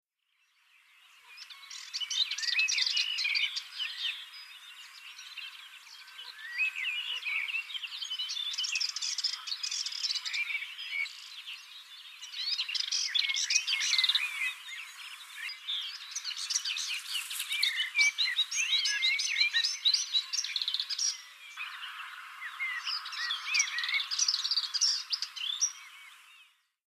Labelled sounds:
Eastern Subalpine Warbler (Curruca cantillans)
- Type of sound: song
- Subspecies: albistriata
- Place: Archea Feneos, Peloponnese, Peloponnisos Dytiki Ellada ke Ionio, Greece
- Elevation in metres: 850
- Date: 2013-05-03 07:00